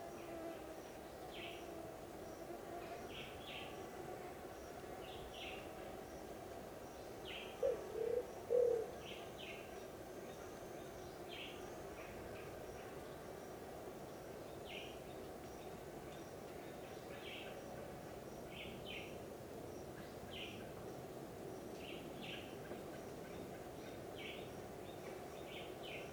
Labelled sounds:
White-crowned Pigeon (Patagioenas leucocephala)
- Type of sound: song